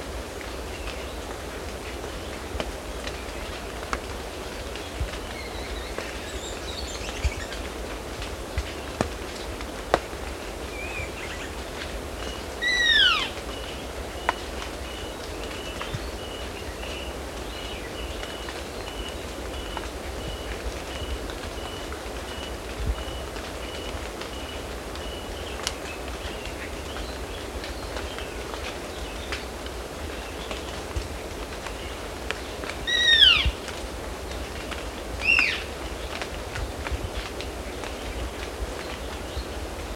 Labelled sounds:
Olive-backed Woodcreeper (Xiphorhynchus triangularis)
- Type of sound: call